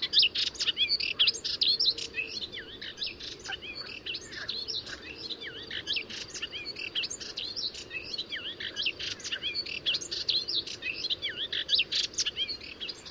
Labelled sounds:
Melodious Warbler (Hippolais polyglotta)
- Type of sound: song